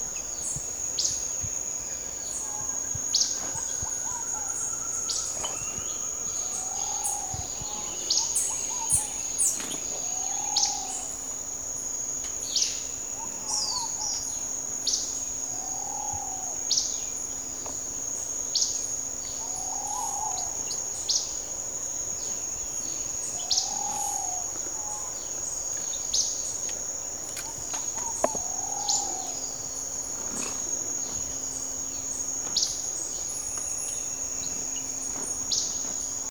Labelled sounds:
Acadian Flycatcher (Empidonax virescens)
- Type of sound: call